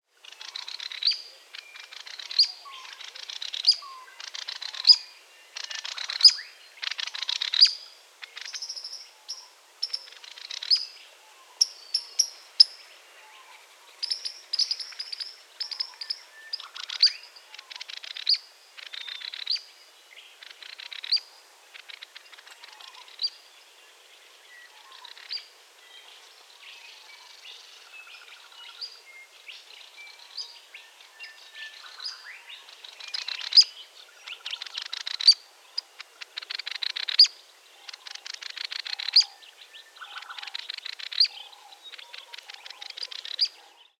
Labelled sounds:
Black-fronted Dotterel (Elseyornis melanops)
- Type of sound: call, song
- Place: Mount Wood Homestead area, Sturt NP, New South Wales, Australia
- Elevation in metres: 130
- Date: 2020-08-26 07:00